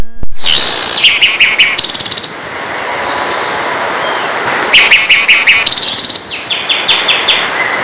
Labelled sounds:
San Andres Vireo (Vireo caribaeus)
- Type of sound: song
- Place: San Andres Island, Colombia
- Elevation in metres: 0
- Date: 2004-04-20
- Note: Courting song 3